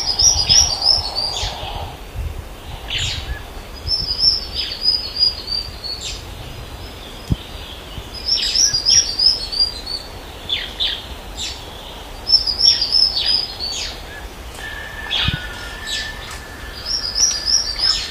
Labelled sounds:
White-bibbed Antbird (Myrmoderus loricatus)
- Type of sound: song